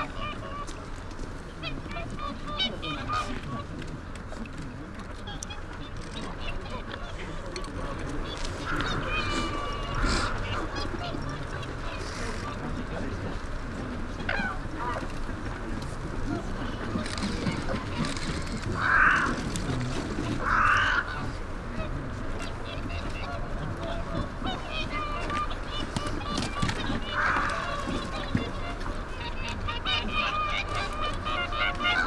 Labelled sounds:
Red-crowned Crane (Grus japonensis)